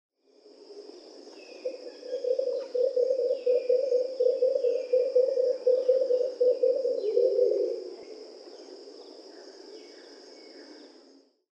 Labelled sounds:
Red Collared Dove (Streptopelia tranquebarica)
- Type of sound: song
- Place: Road to Chidya Tapu, South Andaman County, Andaman and Nicobar Islands, India
- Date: 2017-04-21 17:30